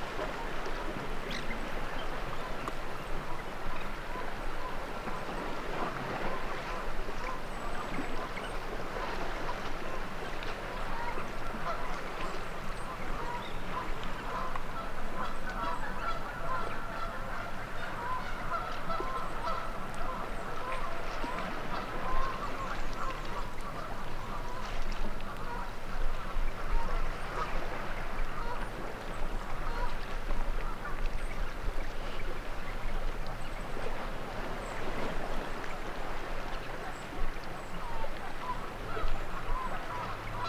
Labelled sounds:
Black Turnstone (Arenaria melanocephala)
- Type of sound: call